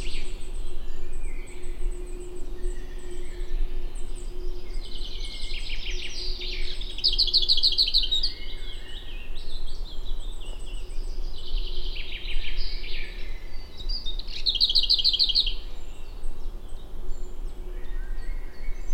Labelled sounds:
Lesser Whitethroat (Curruca curruca)
- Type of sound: song